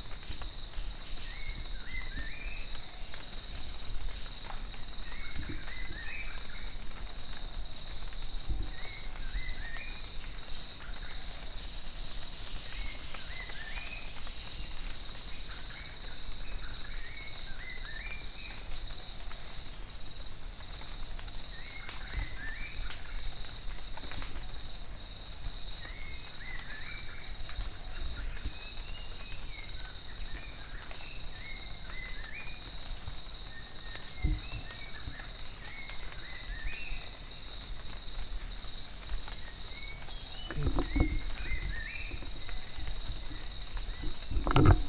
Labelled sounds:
Abbott's Babbler (Malacocincla abbotti)
- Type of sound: song